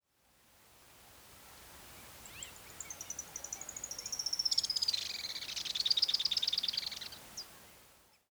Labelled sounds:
Dusky-tailed Canastero (Pseudasthenes humicola)
- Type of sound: call
- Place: Mahuida - Sendero Guayacan, Chile
- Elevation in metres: 1000
- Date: 2024-04-08 09:30